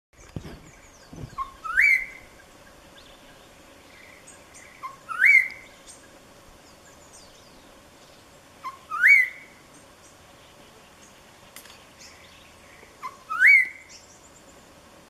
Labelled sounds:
Southern Boubou (Laniarius ferrugineus)
- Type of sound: call
- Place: Bathurst, Eastern Cape, South Africa
- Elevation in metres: 240
- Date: 2014-06-21 13:32